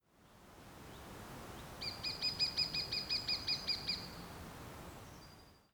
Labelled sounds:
Lesser Spotted Woodpecker (Dryobates minor)
- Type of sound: flight call, song
- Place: ROD Browarnik (near Tychy), Tychy, śląskie, Poland
- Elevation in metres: 260
- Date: 2020-04-24 18:57